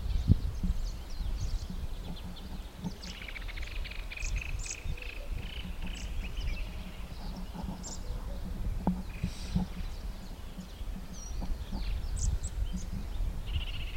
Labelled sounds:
Cape Penduline Tit (Anthoscopus minutus)
- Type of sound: call